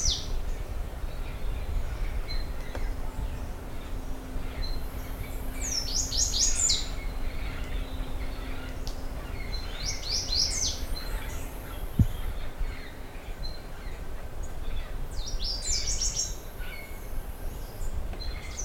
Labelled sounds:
Dusky-headed Brushfinch (Atlapetes fuscoolivaceus)